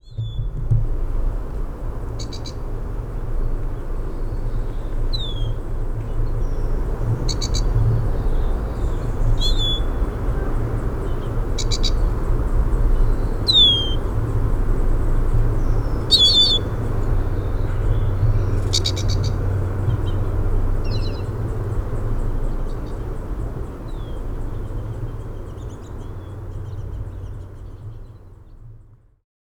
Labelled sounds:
Lesser Goldfinch (Spinus psaltria)
- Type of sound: song
- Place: Botanical Garden UNAM, Mexico
- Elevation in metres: 2300
- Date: 2016-08-22 07:30
- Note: Microphone Parabolic Ornitronik 23 inches, recorder tascam dr40